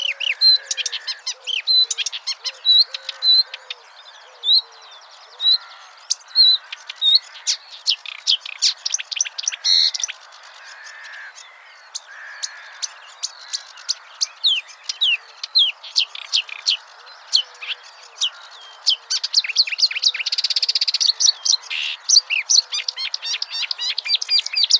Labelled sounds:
Marsh Warbler (Acrocephalus palustris)
- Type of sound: song